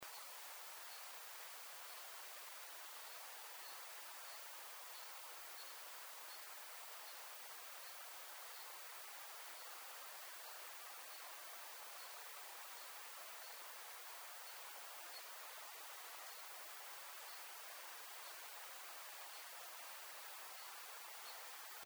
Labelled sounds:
Little Pied Flycatcher (Ficedula westermanni)
- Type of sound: call
- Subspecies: westermanni
- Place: Bacan, nr Mount Sibela Peak, North Maluku, Indonesia
- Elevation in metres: 1720
- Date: 2014-09-13 09:58
- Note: Female-plumaged bird seen nearby, but not actually seen calling. Same bird as XC201842, XC201843